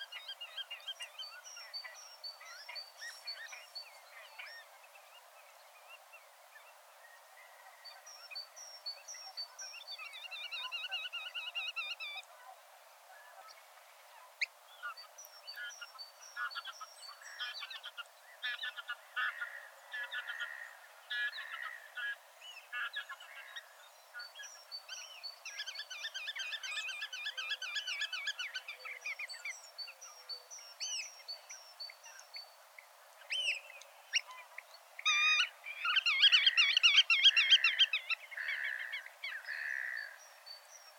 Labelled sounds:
Black-tailed Godwit (Limosa limosa)